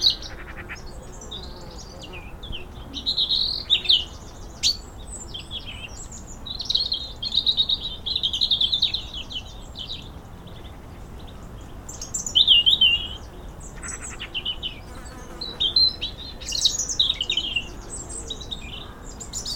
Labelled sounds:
European Robin (Erithacus rubecula)